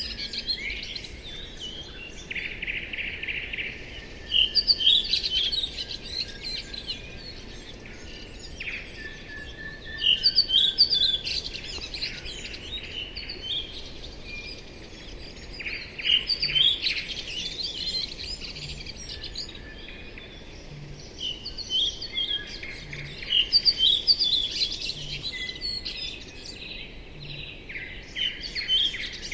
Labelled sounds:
Redwing (Turdus iliacus)
- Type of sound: song